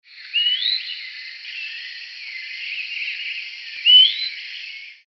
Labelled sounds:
Fuscous Flycatcher (Cnemotriccus fuscatus)
- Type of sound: song
- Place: Santa Ines, San Rafael, Itapua, Paraguay
- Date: 2001-11-22